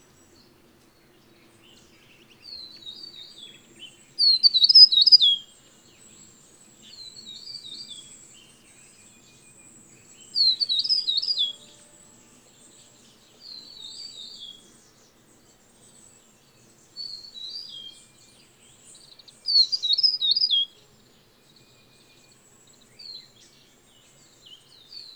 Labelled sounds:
Huet's Fulvetta (Alcippe hueti)